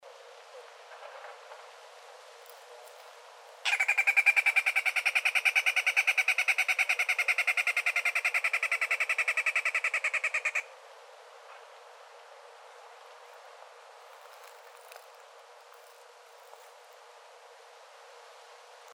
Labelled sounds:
Puerto Rican Lizard Cuckoo (Coccyzus vieilloti)
- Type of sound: song
- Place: Maricao Forest, Puerto Rico
- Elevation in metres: 785
- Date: 2010-04-07 10:34
- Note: Delayed response to playback